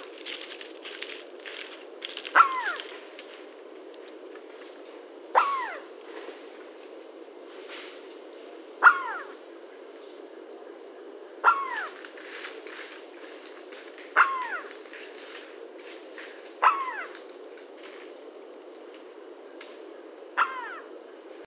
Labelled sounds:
Bare-faced Curassow (Crax fasciolata)
- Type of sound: call